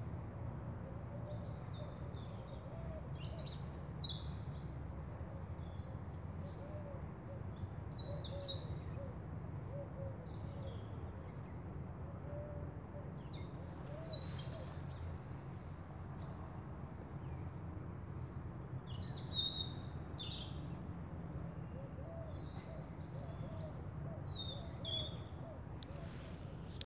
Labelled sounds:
European Robin (Erithacus rubecula)
- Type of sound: song